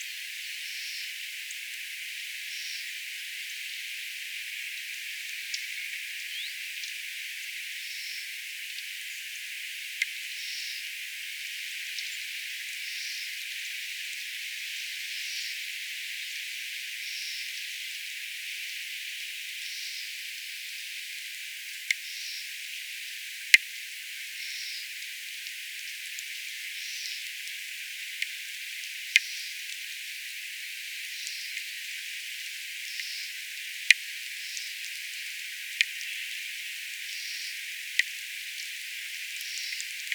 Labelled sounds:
Taiga Flycatcher (Ficedula albicilla)
- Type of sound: call